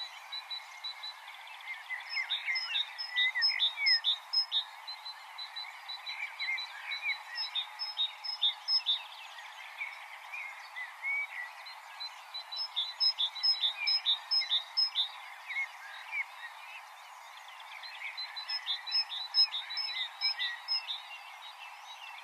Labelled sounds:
Great Tit (Parus major)
- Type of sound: song